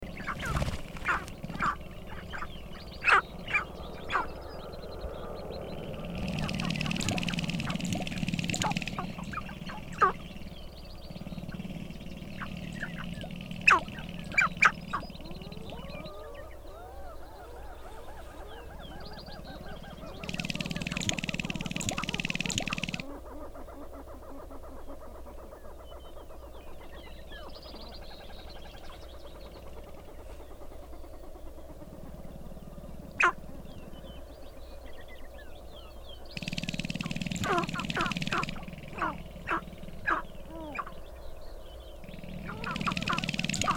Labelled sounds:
Sharp-tailed Grouse (Tympanuchus phasianellus)
- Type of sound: drumming, song
- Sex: male
- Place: Trapper Mine, Moffat Co., Colorado, United States
- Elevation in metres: 1900
- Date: 2015-04-24 06:02